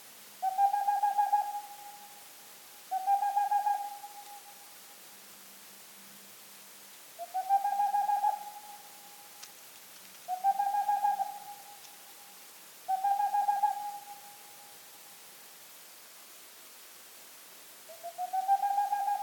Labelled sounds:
Boreal Owl (Aegolius funereus)
- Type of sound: song